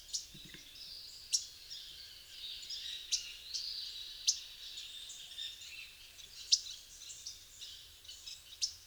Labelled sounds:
Audubon's Warbler (Setophaga auduboni)
- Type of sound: call
- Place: MEX, Oax, oaxaca Jardin Botanico, Mexico
- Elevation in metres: 1600
- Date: 2020-12-27 06:30